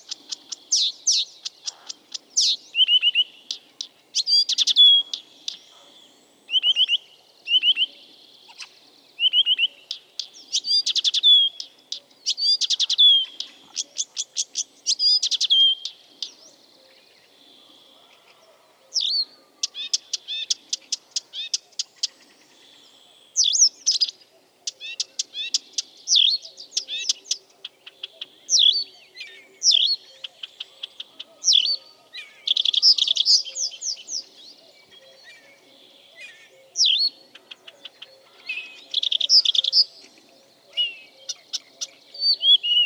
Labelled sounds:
Blyth's Reed Warbler (Acrocephalus dumetorum)
- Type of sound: song